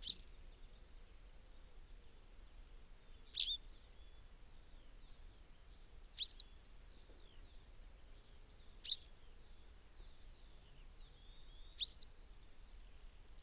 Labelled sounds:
Western Yellow Wagtail (Motacilla flava)